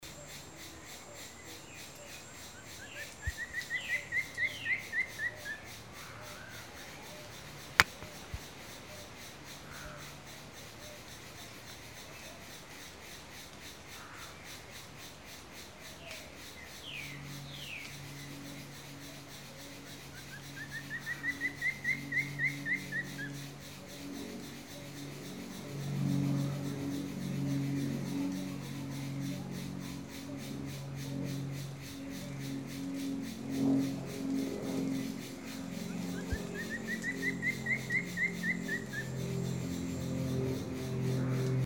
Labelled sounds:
Cocoa Woodcreeper (Xiphorhynchus susurrans)
- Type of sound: song
- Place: Alvarado, Tolima, Colombia
- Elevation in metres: 500
- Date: 2013-03-30 15:00